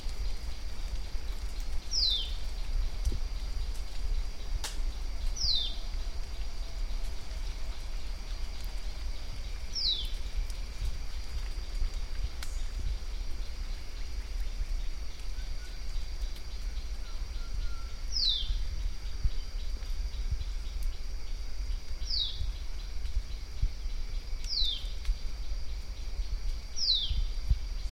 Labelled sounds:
Capped White-eye (Zosterops fuscicapilla)